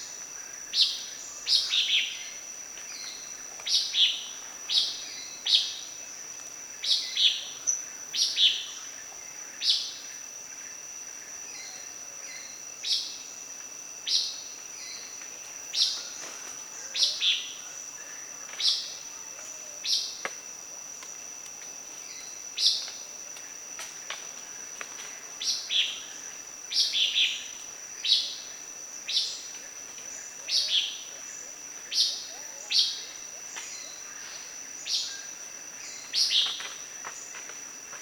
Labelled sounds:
Moustached Babbler (Malacopteron magnirostre)
- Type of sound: alarm call